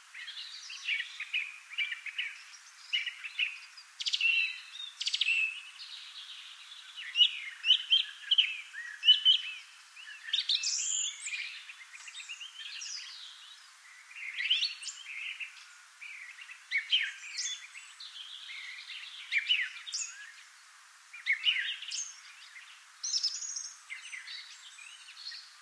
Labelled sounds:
Song Thrush (Turdus philomelos)
- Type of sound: song